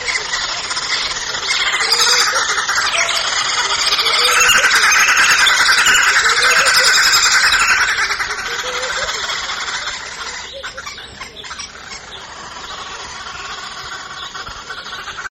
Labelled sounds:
Green Wood Hoopoe (Phoeniculus purpureus)
- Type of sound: call
- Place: Klerksdorp, Southern DC, North West, South Africa
- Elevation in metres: 1300
- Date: 2014-03-01 14:30